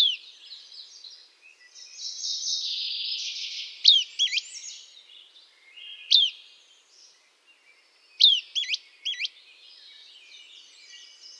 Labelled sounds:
Hammond's Flycatcher (Empidonax hammondii)
- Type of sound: call, song
- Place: Heather-Dina Provincial Park, near Mackenzie, British Columbia, Canada
- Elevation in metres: 700
- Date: 2014-06-21 05:21
- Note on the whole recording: type of call in sense of Sedgwick papers, incl. BNA